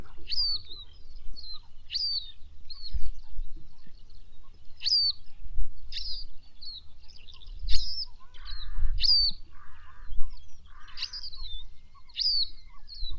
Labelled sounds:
Asian Short-toed Lark (Alaudala cheleensis)
- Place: Högönö-Taranaiin-Hüree, Rashaant, Bulgan, Mongolia
- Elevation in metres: 1300
- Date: 2023-06-02 05:38